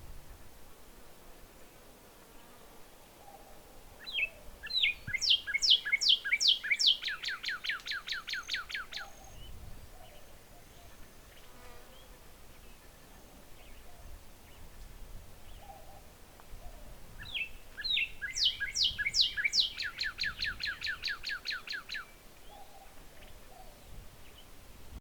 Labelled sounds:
Northern Cardinal (Cardinalis cardinalis)
- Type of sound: song